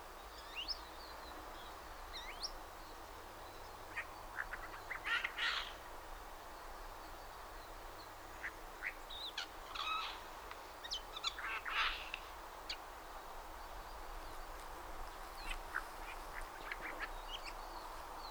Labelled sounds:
Eurasian Jay (Garrulus glandarius)